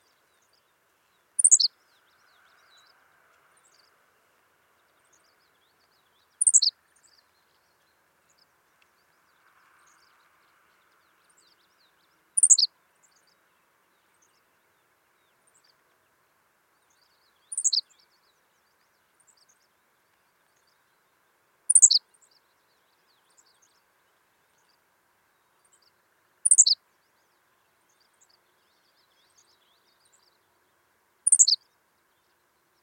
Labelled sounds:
Henslow's Sparrow (Centronyx henslowii)
- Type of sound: song